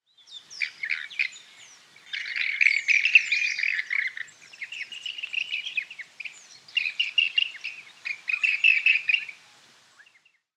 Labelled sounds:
Rainbow Bee-eater (Merops ornatus)
- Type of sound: call
- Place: Bowra Station, near Cunnamulla, Queensland, Australia
- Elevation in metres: 200
- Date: 2015-10-15 09:30